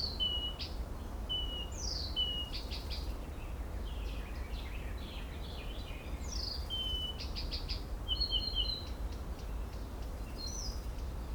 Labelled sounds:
Blyth's Reed Warbler (Acrocephalus dumetorum)
- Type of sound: song